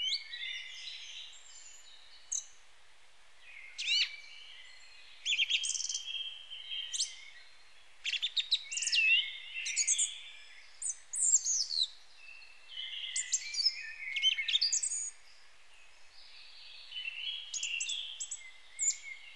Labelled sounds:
Song Thrush (Turdus philomelos)
- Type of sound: song